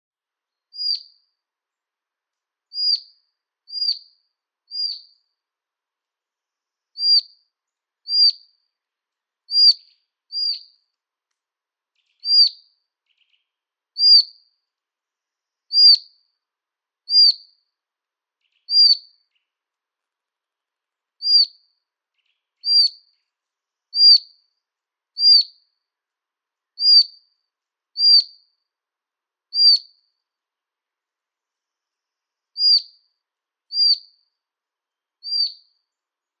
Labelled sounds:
Collared Flycatcher (Ficedula albicollis)
- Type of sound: call
- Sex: male
- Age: adult
- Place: Białowieża Forest, Poland
- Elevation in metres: 150
- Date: 2020-05-17 11:00